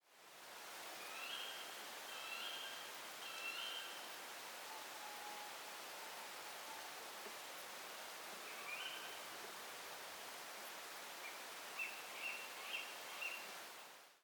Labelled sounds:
Tawny Owl (Strix aluco)
- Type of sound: call
- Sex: female
- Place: Genova, Città Metropolitana di Genova, Liguria, Italy
- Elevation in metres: 440
- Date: 2020-12-07 05:15